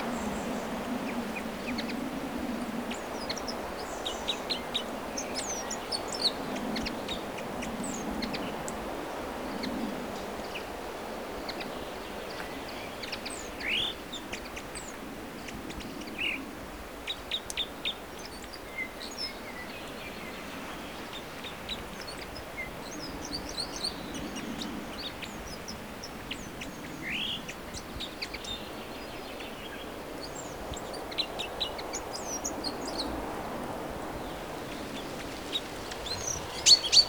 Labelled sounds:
Red Crossbill (Loxia curvirostra)